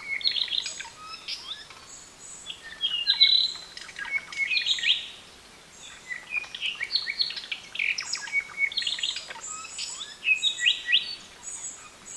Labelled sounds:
Apapane (Himatione sanguinea)
- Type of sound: song